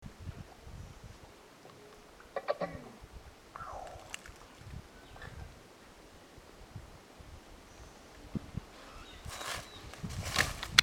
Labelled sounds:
Green Heron (Butorides virescens)
- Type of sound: call
- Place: Represa Jose Cecilio del Valle, La Lajona, Francisco Morazan, Honduras
- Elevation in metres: 140
- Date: 2017-05-08 15:00